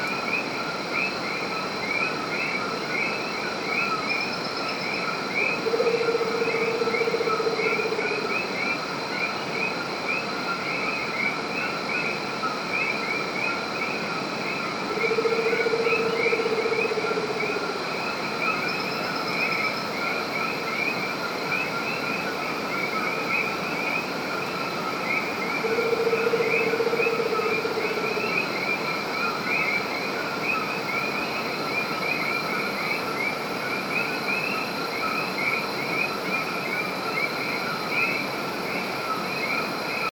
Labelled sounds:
Puerto Rican Owl (Gymnasio nudipes)
- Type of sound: song